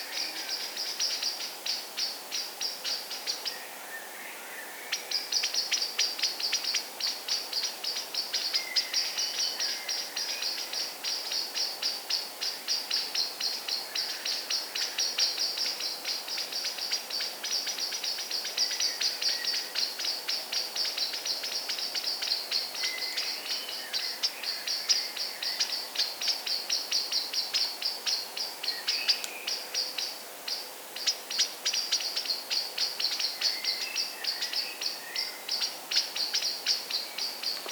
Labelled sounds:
Common Blackbird (Turdus merula)
- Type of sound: call